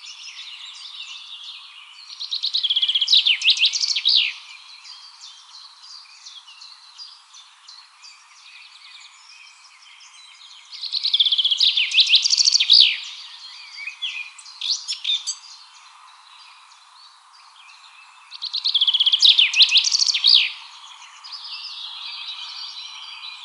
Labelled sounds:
Common Chaffinch (Fringilla coelebs)
- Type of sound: song